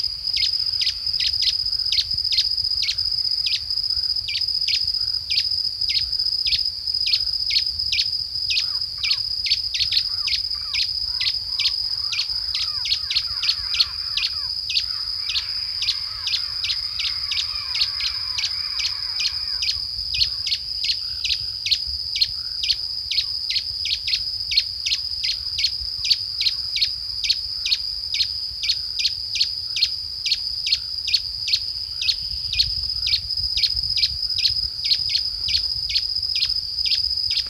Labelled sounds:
Sooty-fronted Spinetail (Synallaxis frontalis)
- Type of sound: call